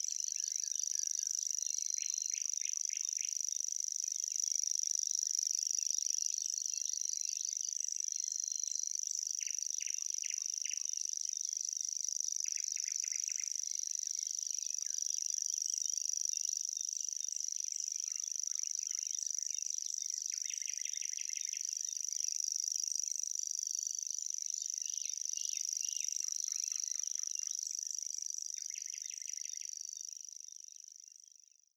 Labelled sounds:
Common Grasshopper Warbler (Locustella naevia)
- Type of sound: song